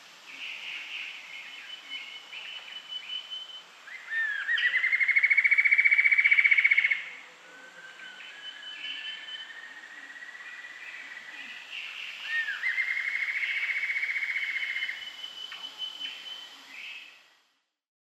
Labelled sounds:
Common Paradise Kingfisher (Tanysiptera galatea)
- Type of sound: song